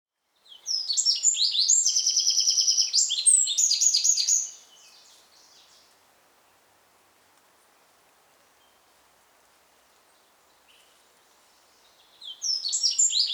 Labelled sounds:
Eurasian Wren (Troglodytes troglodytes)
- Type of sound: song
- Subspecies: hyrcanus
- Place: Tovidarreh, Mazandaran Province, Iran
- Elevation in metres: 1400
- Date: 2022-04-20 10:30